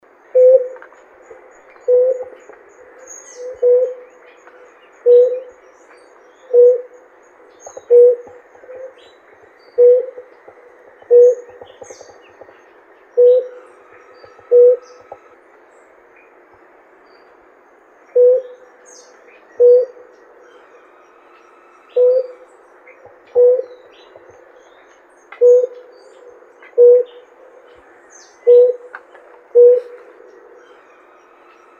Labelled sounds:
Blue Ground Dove (Claravis pretiosa)
- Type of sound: song
- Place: Morro de Calzada, Peru
- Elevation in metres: 1000
- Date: 2011-01-04